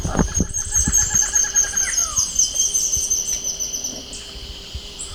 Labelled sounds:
Ash-browed Spinetail (Cranioleuca curtata)
- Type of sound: song
- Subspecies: cisandina
- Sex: female, male
- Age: adult
- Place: Plataforma, San Martin, Peru
- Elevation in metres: 1600
- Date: 2022-11-09 07:00